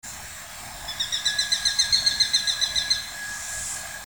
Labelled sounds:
Rufous-thighed Hawk (Accipiter erythronemius)
- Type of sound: song, chattering song
- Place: Eldorado(2), Misiones, Argentina
- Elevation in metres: 200
- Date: 2007-12-22 18:30